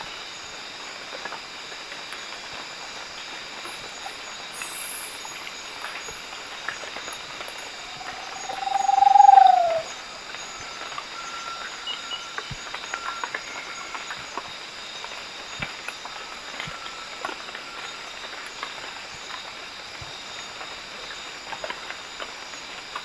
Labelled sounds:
Choco Screech Owl (Megascops centralis)
- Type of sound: song